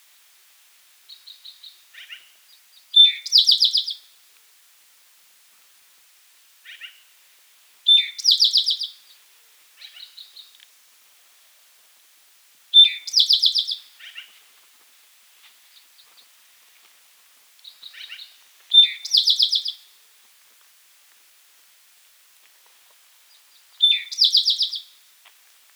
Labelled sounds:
Spotted Towhee (Pipilo maculatus)
- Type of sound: song
- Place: Zapata Ranch, Alamosa County, Colorado, United States
- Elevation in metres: 2400
- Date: 2016-03-20 06:48
- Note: This towhee is singing a song rather reminiscent of that of the Eastern Towhee. But then it switches to a song typical of Spotted Towhee ( XC307981)